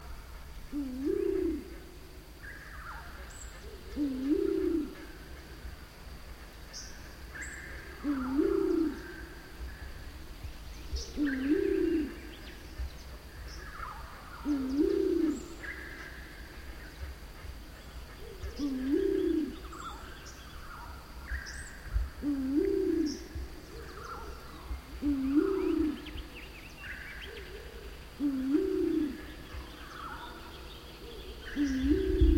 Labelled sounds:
Seram Imperial Pigeon (Ducula neglecta)
- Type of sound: song
- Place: Seram, Indonesia
- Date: 1998-05-16
- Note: Previously published on AVoCet as AV5079. Certainty: 100%. ID determined by: not specifically indicated; recordist normally sees birds recorded and indicates if any question; similar to XC 37842, also from Seram. GPS: rough estimate from Google Earth. Habitat: logged forest. narration sounds slow